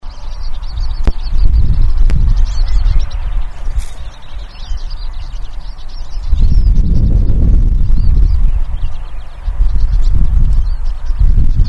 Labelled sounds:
Andean Siskin (Spinus spinescens)
- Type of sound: song
- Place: Parque Natural Sumapaz, Laguna de Chisaca, Colombia
- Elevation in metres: 3800
- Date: 2011-08-15 08:00